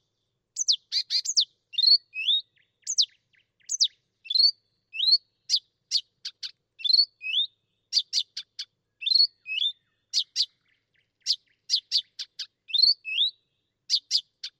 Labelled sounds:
Blyth's Reed Warbler (Acrocephalus dumetorum)
- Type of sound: song